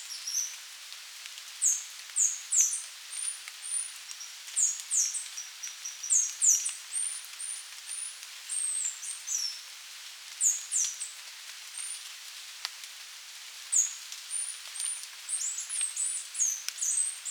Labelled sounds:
Olive Finch (Arremon castaneiceps)
- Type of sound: song